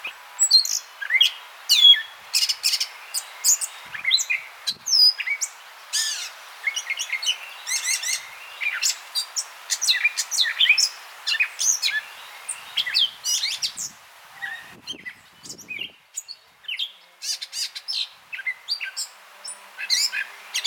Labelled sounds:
Grey Catbird (Dumetella carolinensis)
- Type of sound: song
- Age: adult
- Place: Cape Cod (near Barnstable), Barnstable County, Massachusetts, United States
- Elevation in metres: 0
- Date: 2023-05-29 17:00
- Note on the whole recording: Variety of natural vocalizations of single individual perched in bushes in rural woods